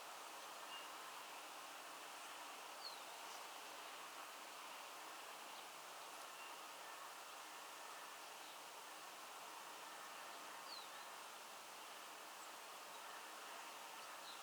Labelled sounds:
Rock Bunting (Emberiza cia)